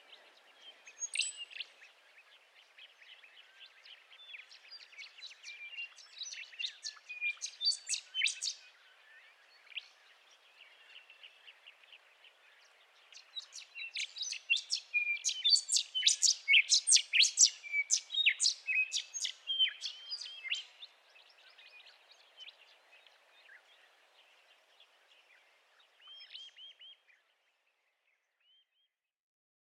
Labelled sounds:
Rufous Songlark (Cincloramphus mathewsi)
- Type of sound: song